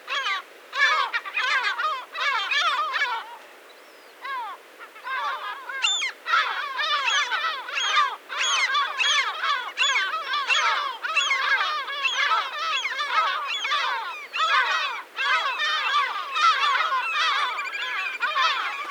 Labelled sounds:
Lesser Black-backed Gull (Larus fuscus)
- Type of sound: alarm call, call, flight call
- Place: Skagafjörður, Northwestern Region, Iceland
- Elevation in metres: 10
- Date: 2018-07-26 10:00